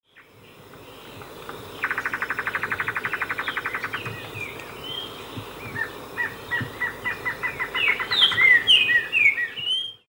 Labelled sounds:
Northern Slaty Antshrike (Thamnophilus punctatus)
- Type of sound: call, song
- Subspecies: leucogaster
- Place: Zamora-Chinchipe: El Chorro area, SE of Zumba, Ecuador
- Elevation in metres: 900
- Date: 1997-01-03